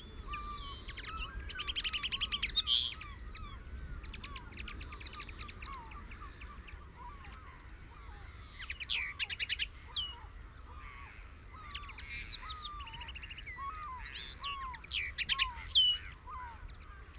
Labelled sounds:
Common Linnet (Linaria cannabina)